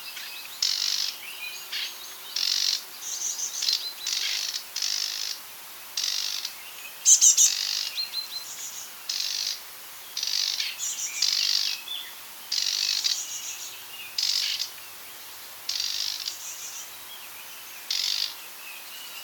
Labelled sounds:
Marsh Warbler (Acrocephalus palustris)
- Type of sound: call